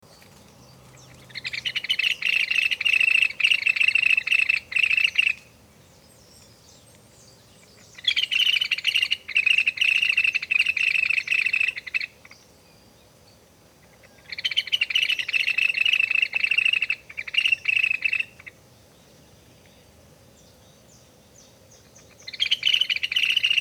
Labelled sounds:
Russet-crowned Crake (Rufirallus viridis)
- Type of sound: song
- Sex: female, male
- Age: adult
- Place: Uruçuca, Uruçuca, Bahia, Brazil
- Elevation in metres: 150
- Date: 2021-01-24 08:00